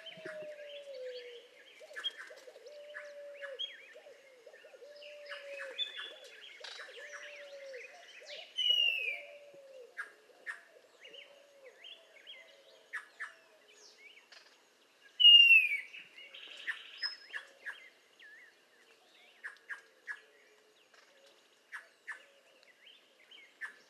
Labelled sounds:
Rufous-backed Thrush (Turdus rufopalliatus)
- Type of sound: alarm call